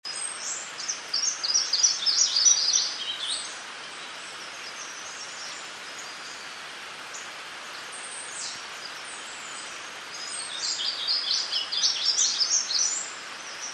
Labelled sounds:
Brown-capped Vireo (Vireo leucophrys)
- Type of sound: song
- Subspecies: josephae
- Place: Parque Universitario (PUEAR), Universidad Nacional de Loja, Loja, Ecuador
- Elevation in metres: 2400
- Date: 2012-04-28 09:00